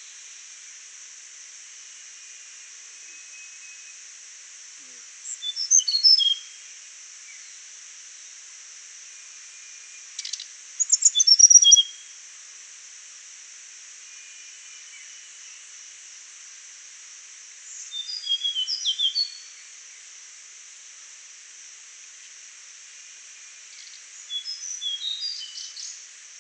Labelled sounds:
Pale-chinned Blue Flycatcher (Cyornis poliogenys)
- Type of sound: song